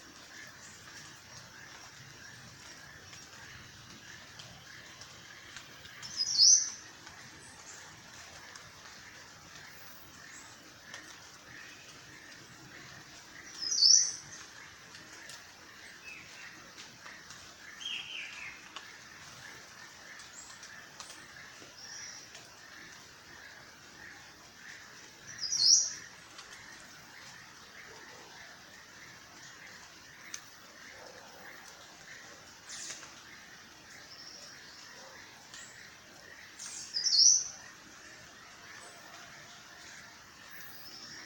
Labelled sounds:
Isthmian Wren (Cantorchilus elutus)